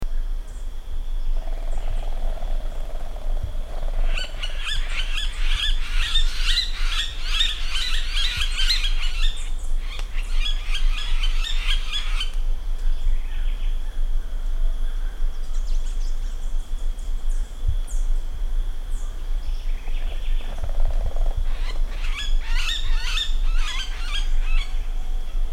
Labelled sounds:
Yellow-fronted Woodpecker (Melanerpes flavifrons)
- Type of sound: song
- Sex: female, male
- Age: adult
- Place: Reserva Ecológica dos Petroleiros, Tinguá, Nova Iguaçu, RJ, Brazil
- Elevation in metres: 100
- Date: 2020-08-07 12:30
- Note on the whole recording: A flock (six birds) foraging